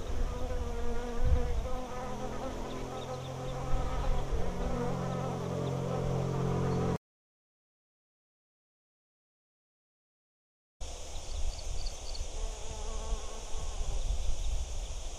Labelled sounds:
Red Crossbill (Loxia curvirostra)